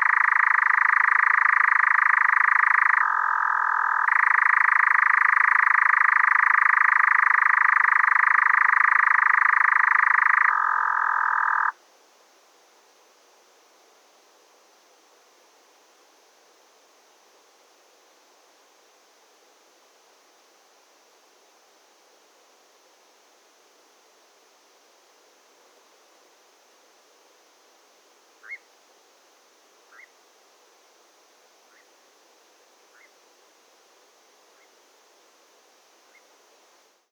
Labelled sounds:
European Nightjar (Caprimulgus europaeus)